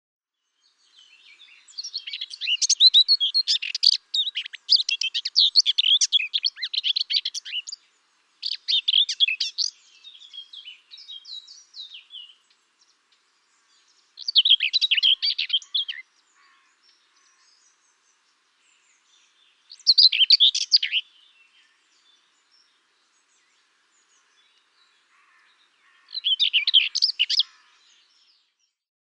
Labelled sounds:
Common Whitethroat (Curruca communis)
- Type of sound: song
- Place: Boortmeerbeek, Vlaams-Brabant, Vlaanderen, Belgium
- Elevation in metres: 30
- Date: 2018-05-27 07:15